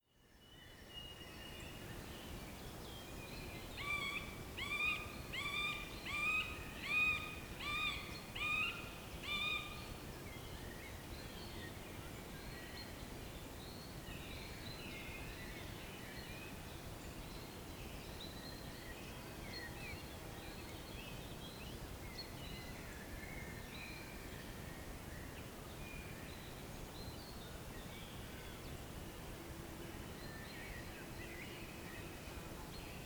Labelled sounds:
Middle Spotted Woodpecker (Dendrocoptes medius)
- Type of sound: song
- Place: Naturpark Stromberg-Heuchelberg, Baden-Württemberg, Germany
- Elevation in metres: 300
- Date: 2017-04-29 17:18
- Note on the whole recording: Deciduous forest. High-pass filter 150 Hz 6 dB